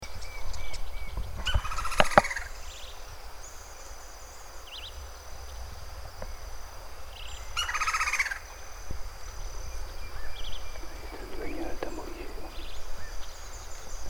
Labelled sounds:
Lineated Woodpecker (Dryocopus lineatus)
- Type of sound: song
- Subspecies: erythrops
- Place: Forestal Belga (Cruce Caballero), San Pedro, Misiones, Argentina
- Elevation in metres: 420
- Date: 2019-10-13 09:00
- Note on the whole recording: BLL520-30 "AVES ARGENTINAS/AOP Inventario Fauna"